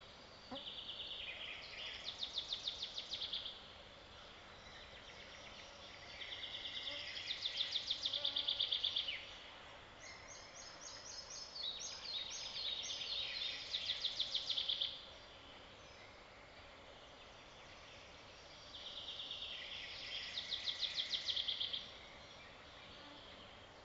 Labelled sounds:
Common Chaffinch (Fringilla coelebs)
- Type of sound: song
- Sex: male
- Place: Urzhumka, Zvenigovsky District, Mari El Republic, Russian Federation
- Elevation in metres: 60
- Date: 2013-06-01 06:30